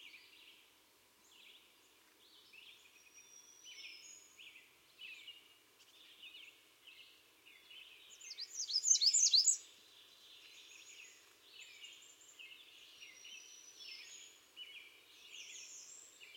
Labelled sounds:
American Redstart (Setophaga ruticilla)
- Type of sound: song